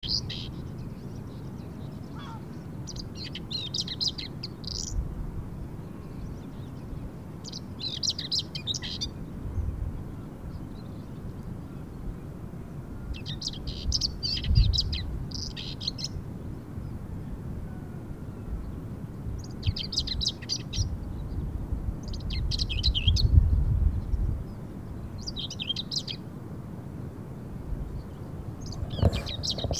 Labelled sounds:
Common Whitethroat (Curruca communis)
- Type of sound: song
- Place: Île de Ré, France
- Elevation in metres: 0
- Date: 2013-04-13 07:30